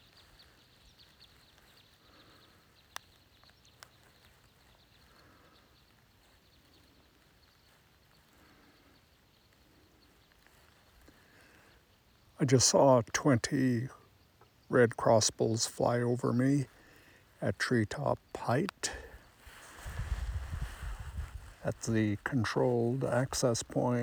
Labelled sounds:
Red Crossbill (Loxia curvirostra)
- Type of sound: flight call